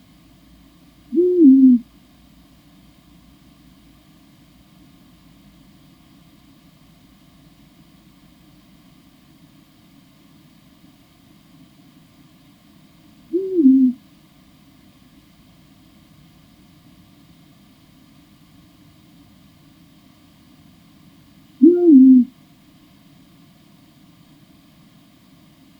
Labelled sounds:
Eurasian Eagle-Owl (Bubo bubo)
- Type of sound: song